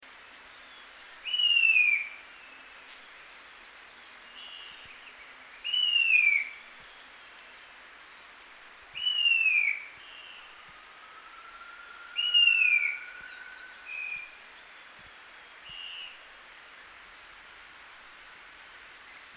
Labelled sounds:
Tufted Antshrike (Mackenziaena severa)
- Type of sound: call, song
- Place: Parque Municipal Montanhas de Teresópolis, Rio de Janeiro, Brazil
- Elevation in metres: 900
- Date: 2019-04-07 09:11